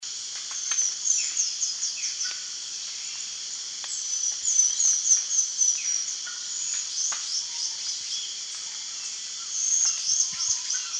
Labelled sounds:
White-eyed Stipplethroat (Epinecrophylla leucophthalma)
- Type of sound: call, song
- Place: Rio Tapajós, Floresta Nacional do Jatuarana, Apuí, Amazonas, Brazil
- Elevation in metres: 116
- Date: 2008-03-11 10:30
- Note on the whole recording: DCB 615-20, natural and after play-back